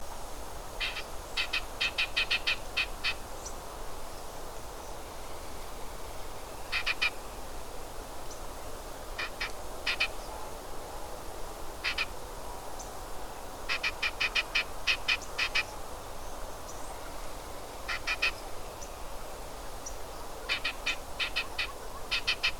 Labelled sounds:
Boucard's Wren (Campylorhynchus jocosus)
- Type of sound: call
- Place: Monte Alban, Oaxaca, Mexico
- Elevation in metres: 1500
- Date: 2001-03-13 08:30
- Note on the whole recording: ID certainty 100%. (Archiv. tape 122 side A track 17 seq. B)